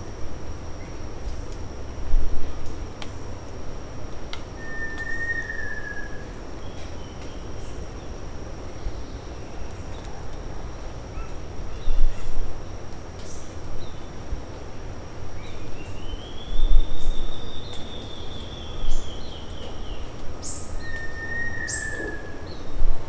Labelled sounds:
Little Tinamou (Crypturellus soui)
- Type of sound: song